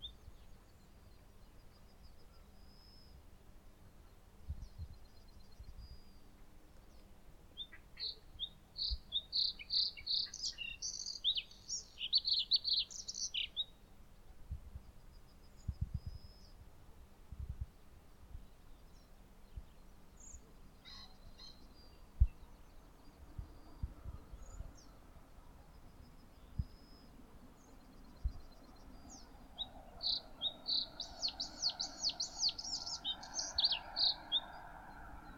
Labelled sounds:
Bluethroat (Luscinia svecica)
- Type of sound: song